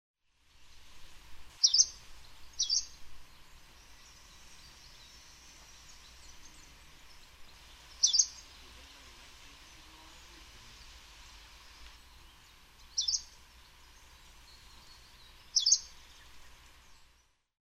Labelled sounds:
Hume's Leaf Warbler (Phylloscopus humei)
- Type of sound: call
- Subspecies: humei
- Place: Arrondissement Antwerpen (near Aartselaar), Antwerpen, Vlaams Gewest, Belgium
- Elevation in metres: 20
- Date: 2022-01-21 14:30
- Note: Vagrant. Has been present since a few days